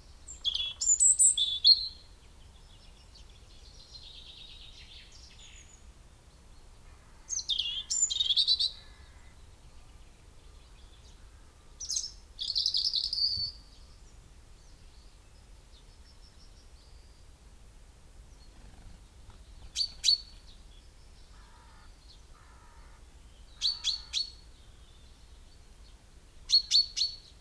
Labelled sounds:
European Robin (Erithacus rubecula)
- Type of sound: song